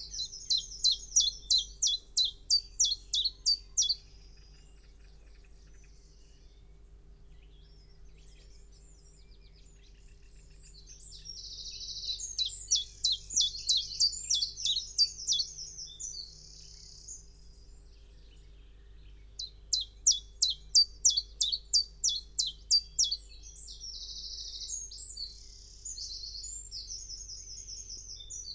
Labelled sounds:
Common Chiffchaff (Phylloscopus collybita)
- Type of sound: song